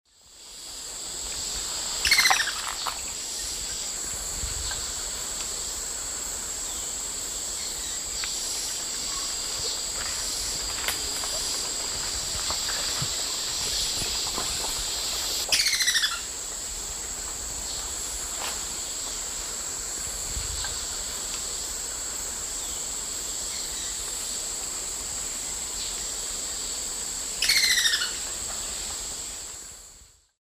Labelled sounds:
Sepia-capped Flycatcher (Leptopogon amaurocephalus)
- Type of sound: call
- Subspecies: peruvianus
- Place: Pastaza: Kapawi area, left bank Río Pastaza, Ecuador
- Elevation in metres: 250